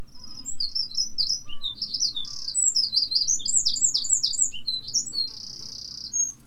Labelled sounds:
Eurasian Wren (Troglodytes troglodytes)
- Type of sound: song
- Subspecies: indigenus
- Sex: male
- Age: adult
- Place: Skokholm Island next to the cottage, Wales, United Kingdom
- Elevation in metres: 40
- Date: 2017-07-05 07:30